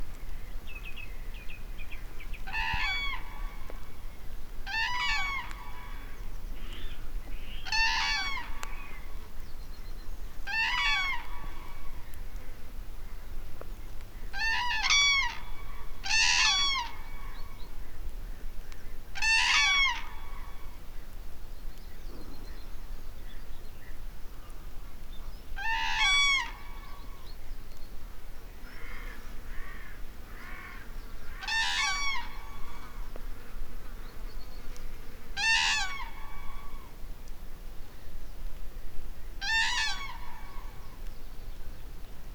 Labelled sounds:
Common Crane (Grus grus)
- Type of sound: call
- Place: Brandenburg (near Zehdenick), Brandenburg, Germany
- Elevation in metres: 50
- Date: 2019-03-24 10:00